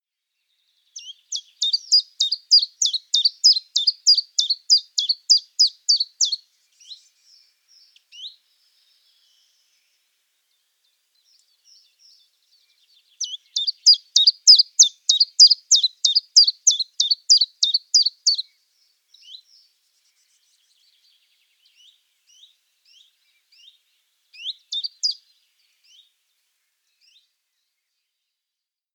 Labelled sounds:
Common Chiffchaff (Phylloscopus collybita)
- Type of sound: song
- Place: Hammervatnet, Levanger, Nord-Trøndelag, Norway
- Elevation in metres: 30
- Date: 2015-05-13 11:30